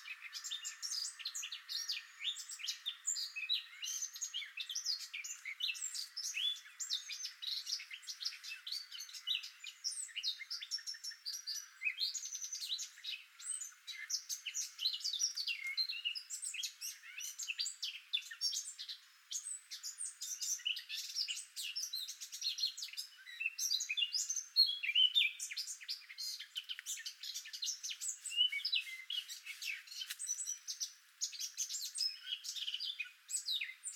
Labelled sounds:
Eurasian Blackcap (Sylvia atricapilla)
- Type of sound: song